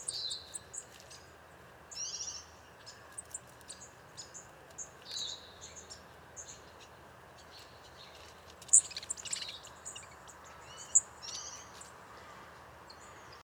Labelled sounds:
Tasmanian Scrubwren (Sericornis humilis)
- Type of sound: call